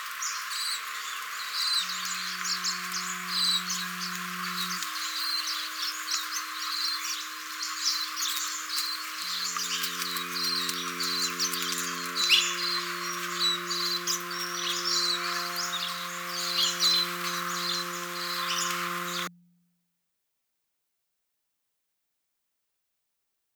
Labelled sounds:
Silvereye (Zosterops lateralis)